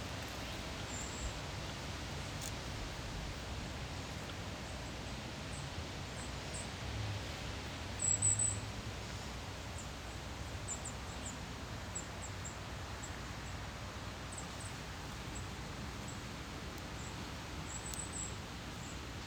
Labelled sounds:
Golden-crowned Kinglet (Regulus satrapa)
- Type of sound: song
- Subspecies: satrapa
- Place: 3914 McKinley Street NW (Home 2022-Present), United States
- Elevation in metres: 100
- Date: 2023-10-22 16:39